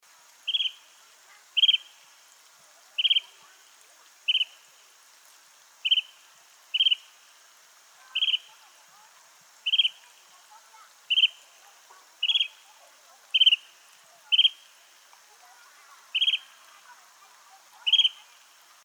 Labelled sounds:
Greater Sand Plover (Charadrius leschenaultii)
- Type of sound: call
- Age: juvenile
- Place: Zhanjiang, Guangdong Province, China
- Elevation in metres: 0
- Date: 2022-07-29 16:22
- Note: first-summer individual in winter area